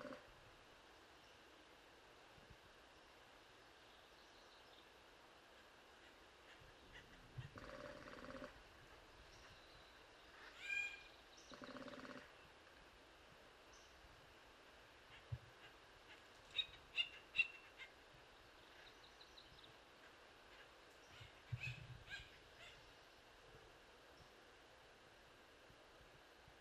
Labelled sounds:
Acorn Woodpecker (Melanerpes formicivorus)